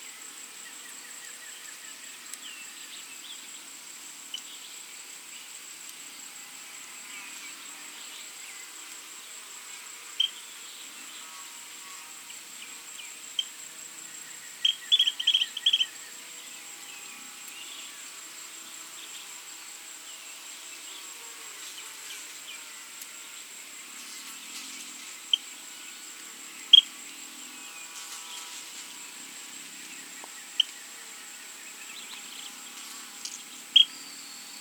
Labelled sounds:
Hangnest Tody-Tyrant (Hemitriccus nidipendulus)